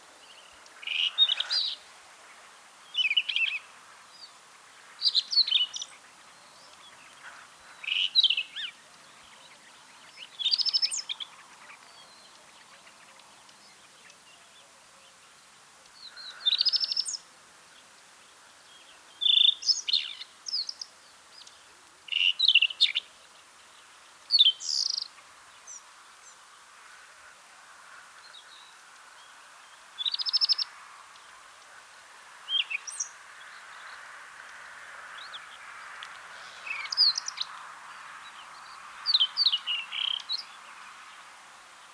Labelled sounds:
Rufous-tailed Scrub Robin (Cercotrichas galactotes)
- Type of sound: song